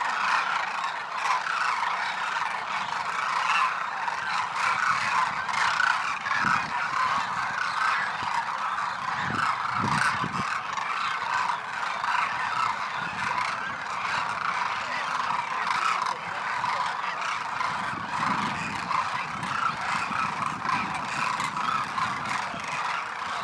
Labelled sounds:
Demoiselle Crane (Grus virgo)
- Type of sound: call